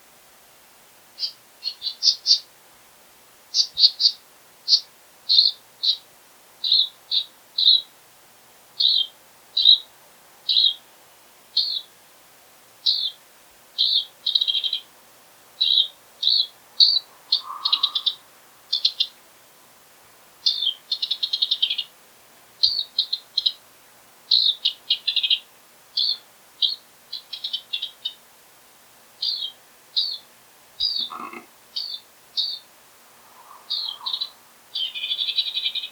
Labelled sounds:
House Wren (Troglodytes aedon)
- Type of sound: call, drumming
- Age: adult
- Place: Bishop, Inyo County, California, United States
- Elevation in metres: 1300
- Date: 2020-07-18 15:00
- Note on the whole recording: ATR 6550 mic Tascam DR-05 Audacity